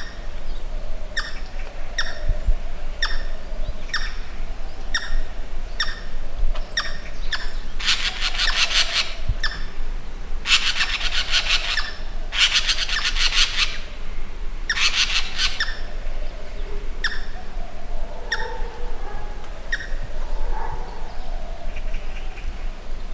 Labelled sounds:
Brown Eared Pheasant (Crossoptilon mantchuricum)
- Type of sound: call